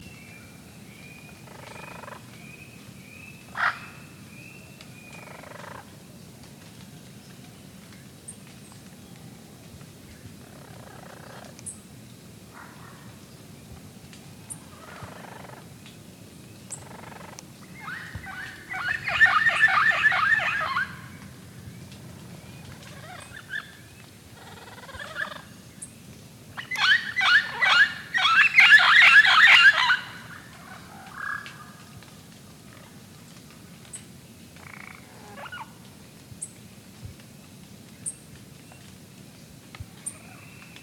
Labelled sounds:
Red-tailed Amazon (Amazona brasiliensis)
- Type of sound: call
- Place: Itanhaém, Sao Paulo 0 -, Brazil
- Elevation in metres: 100
- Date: 2004-08-12 06:30